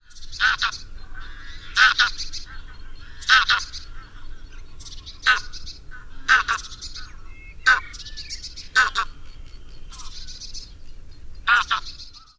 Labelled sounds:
Greylag Goose (Anser anser)
- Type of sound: flight call
- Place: Verdal Municipality, Verdal, Nord-Trøndelag, Norway
- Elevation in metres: 0
- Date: 2021-04-20 08:00